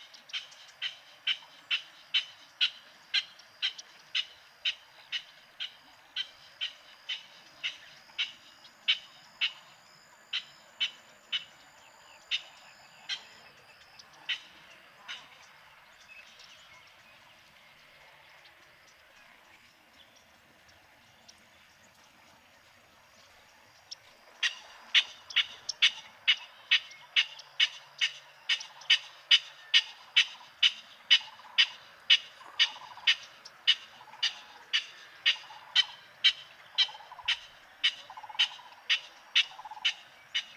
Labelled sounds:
King Rail (Rallus elegans)
- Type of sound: call